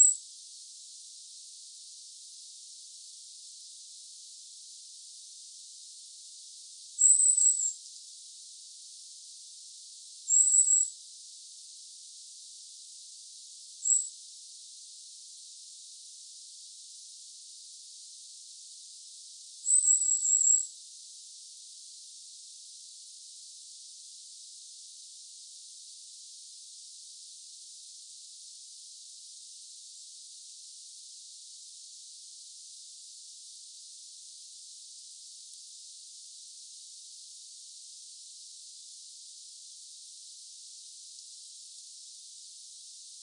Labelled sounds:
Goldcrest (Regulus regulus)
- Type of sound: call